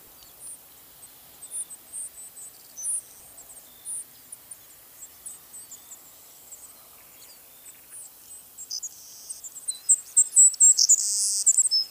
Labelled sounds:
Savannah Sparrow (Passerculus sandwichensis)